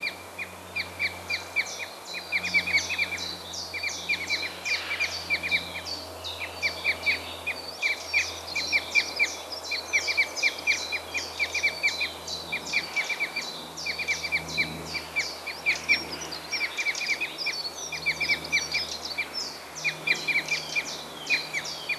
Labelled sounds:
Red Crossbill (Loxia curvirostra)
- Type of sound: call
- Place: Siebentischwald, Augsburg, Bavarian Swabia, Bavaria, Germany
- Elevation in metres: 500
- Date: 2014-03-25 09:30